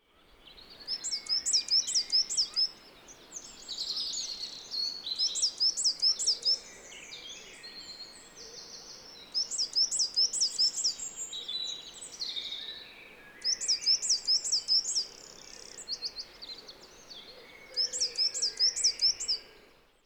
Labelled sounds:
Coal Tit (Periparus ater)
- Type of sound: song
- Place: Yarner Wood, Dartmoor, Devon, United Kingdom
- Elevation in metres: 115
- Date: 2012-04-15